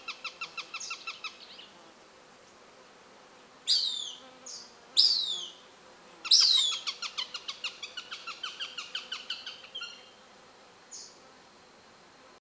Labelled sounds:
Cooper's Hawk (Accipiter cooperii)
- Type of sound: begging call